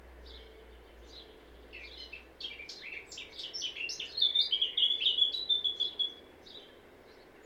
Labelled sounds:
Eurasian Blackcap (Sylvia atricapilla)
- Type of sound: imitation, song
- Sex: male
- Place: Bernissart, Hainaut, Wallonie, Belgium
- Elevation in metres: 30
- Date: 2020-04-21 19:45
- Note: These bird is back in our garden since 3 springs. The end of the song sounds like sylvia curruca easily recognizable. HP Filter 750Hz, -6dB. Telinga Pro 5 + H5